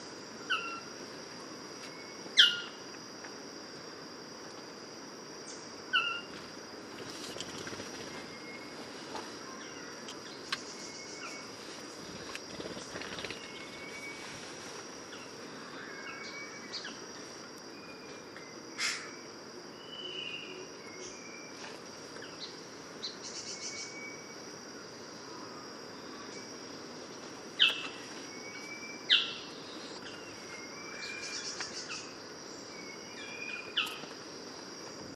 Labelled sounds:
Magnificent Bird-of-paradise (Diphyllodes magnificus)
- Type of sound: call